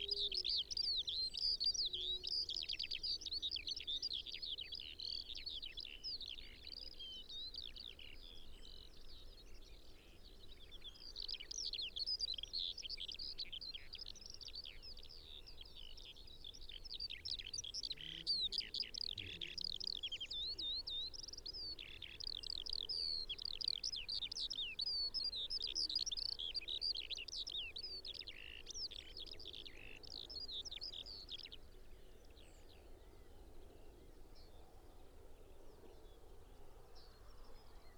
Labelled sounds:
Eurasian Skylark (Alauda arvensis)
- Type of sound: song